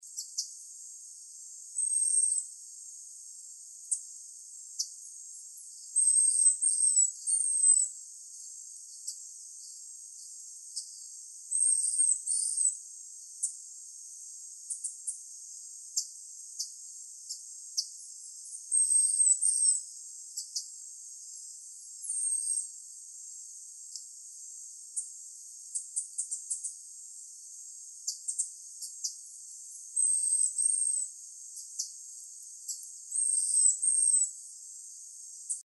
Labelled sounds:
Masked Tanager (Stilpnia nigrocincta)
- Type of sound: call, song
- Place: Solano, Caquetá, Colombia
- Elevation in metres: 200
- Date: 2020-12-14 10:30